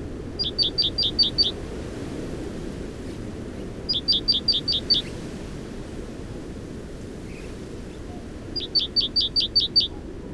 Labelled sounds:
Great Tit (Parus major)
- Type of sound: call